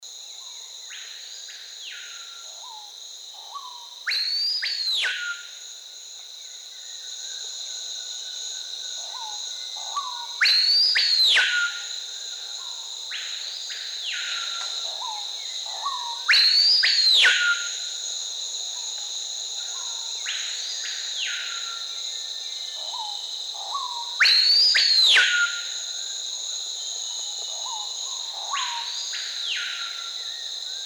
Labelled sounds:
Screaming Piha (Lipaugus vociferans)
- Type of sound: song
- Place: PNN Amacaycau, Leticia, Amazonas, Colombia
- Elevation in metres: 110